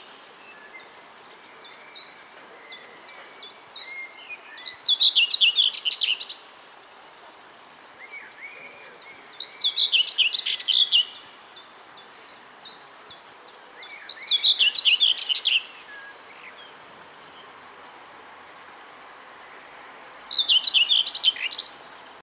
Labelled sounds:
Common Whitethroat (Curruca communis)
- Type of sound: song